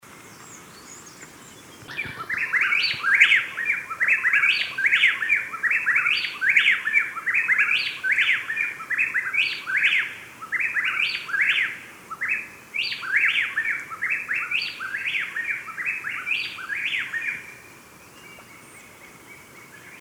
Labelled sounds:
Plain-tailed Wren (Pheugopedius euophrys)
- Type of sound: song
- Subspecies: longipes
- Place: Azuay: Arenales, right bank of Río Paute, Ecuador
- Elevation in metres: 2400
- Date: 1993-02-13